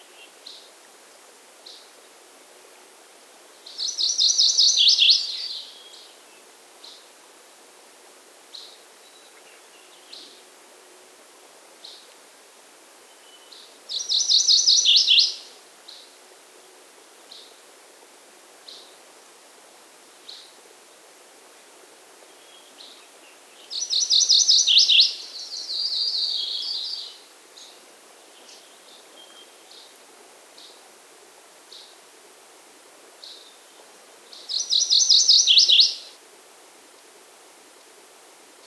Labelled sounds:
MacGillivray's Warbler (Geothlypis tolmiei)
- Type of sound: song